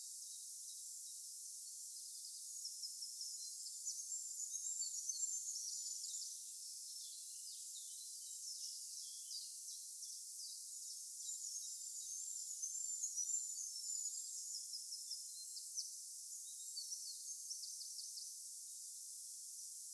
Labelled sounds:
Goldcrest (Regulus regulus)
- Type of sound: song